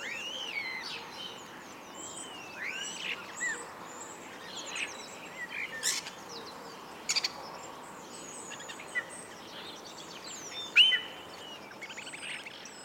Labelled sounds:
Common Starling (Sturnus vulgaris)
- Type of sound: call